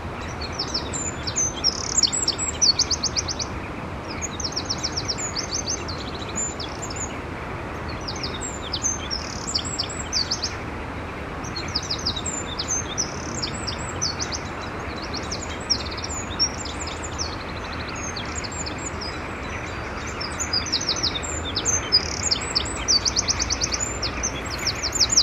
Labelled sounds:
Eurasian Wren (Troglodytes troglodytes)
- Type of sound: song